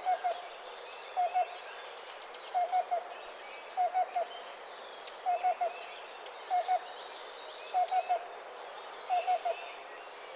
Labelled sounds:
Black-billed Cuckoo (Coccyzus erythropthalmus)
- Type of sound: song